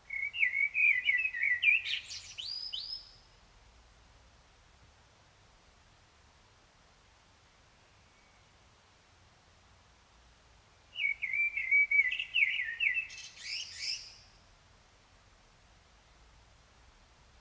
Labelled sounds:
Common Blackbird (Turdus merula)
- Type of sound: song